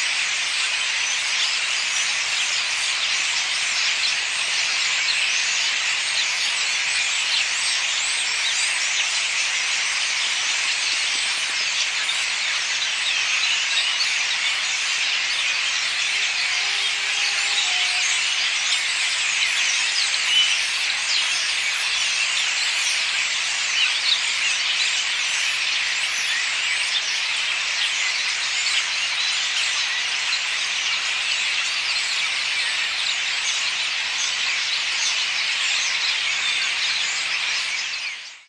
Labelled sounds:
Common Starling (Sturnus vulgaris)
- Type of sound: call